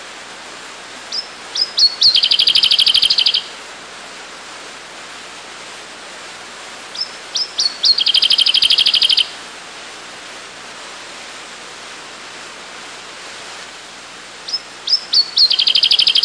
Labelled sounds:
Barratt's Warbler (Bradypterus barratti)
- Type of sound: call